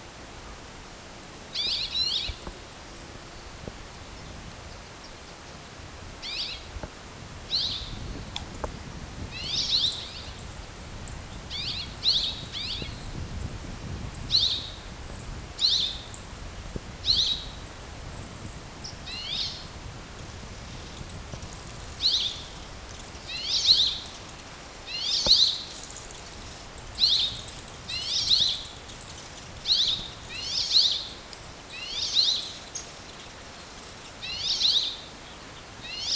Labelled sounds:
Rock Sparrow (Petronia petronia)
- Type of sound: song